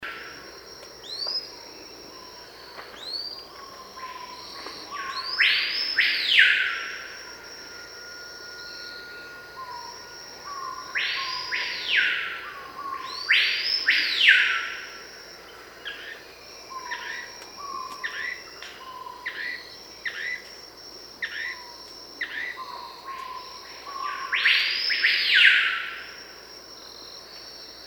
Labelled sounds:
Opal-crowned Manakin (Lepidothrix iris)
- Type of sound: call, song
- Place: Serra dos Carajás. Águas Claras, Brazil
- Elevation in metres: 550
- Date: 2005-10-26 07:38